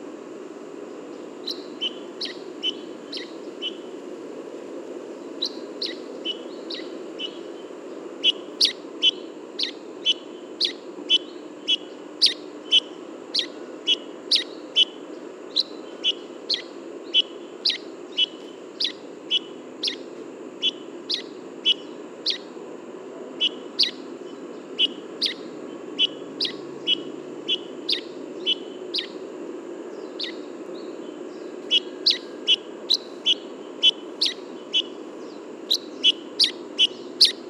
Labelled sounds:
Black Bulbul (Hypsipetes leucocephalus)